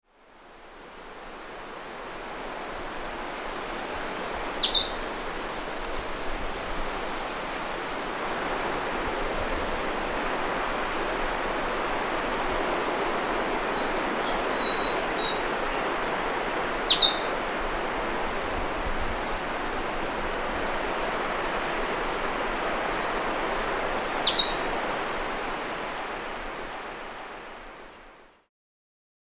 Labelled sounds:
Chestnut-headed Tesia (Cettia castaneocoronata)
- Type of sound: song
- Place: Mount Fansipan, Vietnam
- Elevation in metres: 2800